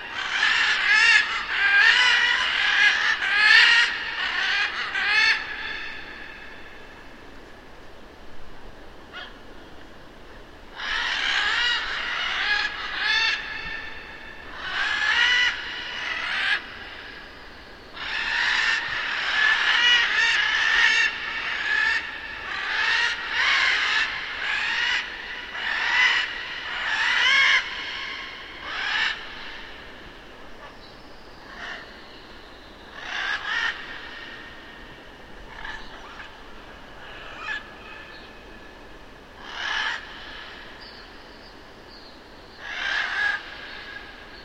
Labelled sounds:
Military Macaw (Ara militaris)
- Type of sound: call